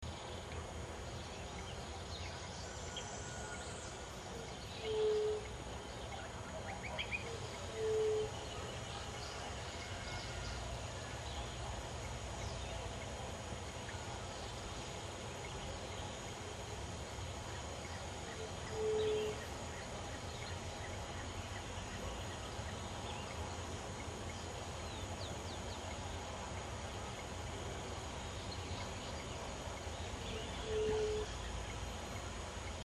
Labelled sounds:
White-tipped Dove (Leptotila verreauxi)
- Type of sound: song
- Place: Minas, Uruguay
- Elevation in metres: 00
- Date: 2006-10-13 8:20